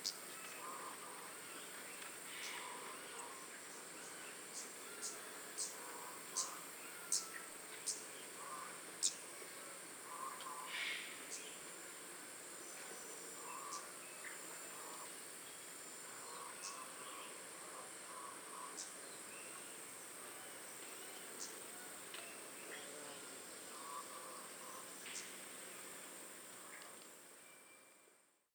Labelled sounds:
Olive-crowned Flowerpecker (Dicaeum pectorale)
- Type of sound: call